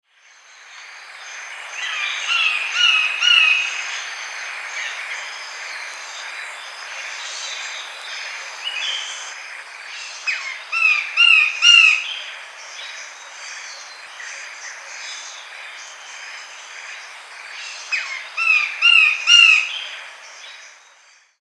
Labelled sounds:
Checker-throated Woodpecker (Chrysophlegma mentale)
- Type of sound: call
- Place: Bala, Thailand
- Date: 2003-07-23